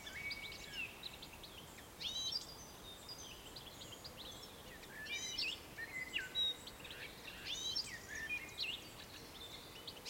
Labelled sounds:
European Goldfinch (Carduelis carduelis)
- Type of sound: song